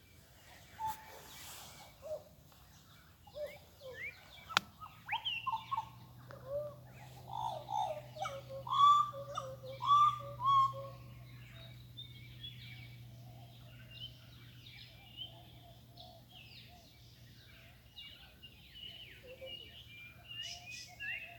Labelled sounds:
Black Butcherbird (Melloria quoyi)
- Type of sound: song